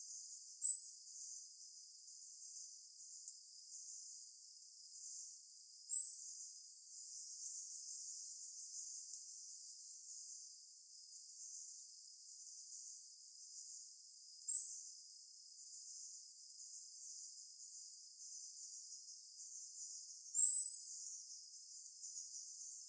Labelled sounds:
Golden-breasted Fruiteater (Pipreola aureopectus)
- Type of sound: call
- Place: Cebolletas, Sierra Nevada de Santa Marta, Ciénaga, Magdalena, Colombia
- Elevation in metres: 1800
- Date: 2016-12-16 09:00